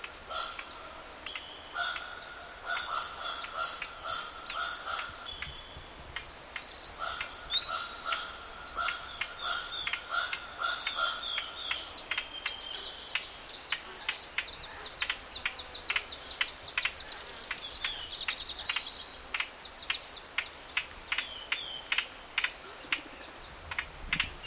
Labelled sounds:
Gray's Grasshopper Warbler (Helopsaltes fasciolatus)
- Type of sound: call
- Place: Weda, Central Halmahera, North Maluku, Indonesia
- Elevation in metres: 200
- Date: 2013-09-16 11:00
- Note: unseen bird but I played XC151723 which seemed to attract it's attention. Ided by Rob Hutchinson as Gray's Grasshopper Warbler